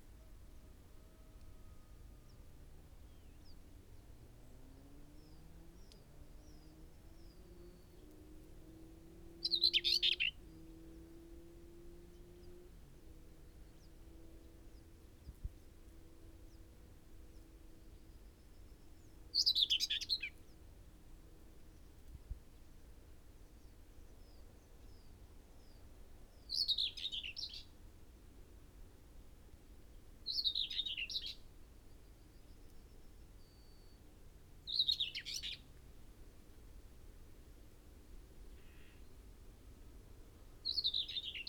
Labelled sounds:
Common Whitethroat (Curruca communis)
- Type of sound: song